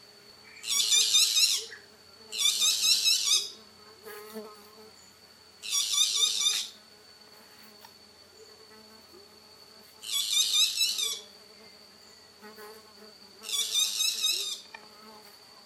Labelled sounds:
Boat-billed Flycatcher (Megarynchus pitangua)
- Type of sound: song
- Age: adult
- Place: Sinop, Mato Grosso, Estrada Clotilde, Brazil
- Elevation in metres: 380
- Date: 2022-09-17 7:29
- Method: in the hand